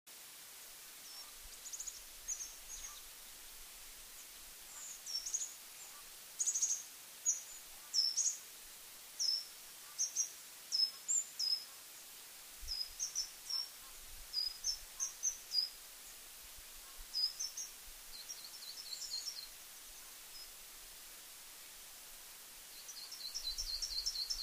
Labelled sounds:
Coal Tit (Periparus ater)
- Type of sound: call, song
- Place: cortijo los quejigares, sierra de las nieves, málaga, andalucía, Spain
- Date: 2016-01-13